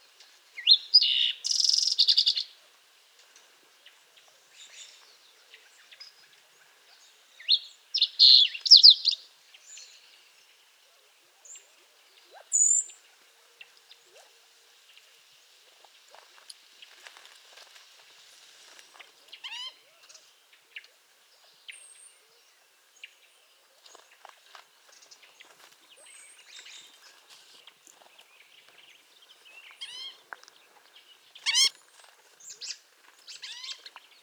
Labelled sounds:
Green-tailed Towhee (Pipilo chlorurus)
- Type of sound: call, song
- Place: Silver Creek, Cave Creek Canyon, Cochise County, Arizona, United States
- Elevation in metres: 1600
- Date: 2022-10-31 07:31